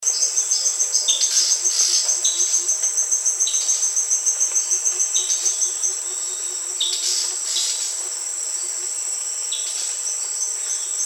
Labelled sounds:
Riverside Wren (Cantorchilus semibadius)
- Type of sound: call?
- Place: Golfito Lodge, Puntarenas Prov., Costa Rica
- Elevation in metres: 130
- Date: 2001-03-26 09:00
- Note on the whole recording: Natural vocalizations originally identified as being from Habia atrimaxilaris, but reidentified by Matt Denton. Dense humid lowland forest